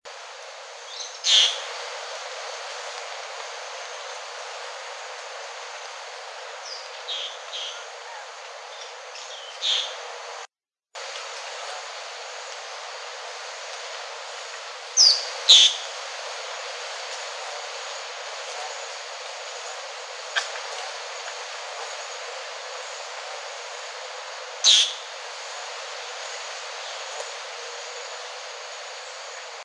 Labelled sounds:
Red-headed Manakin (Ceratopipra rubrocapilla)
- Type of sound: call
- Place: Reserva Sooretama, Espirito Santo, Brazil
- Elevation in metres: 80
- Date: 2004-09-10 00:00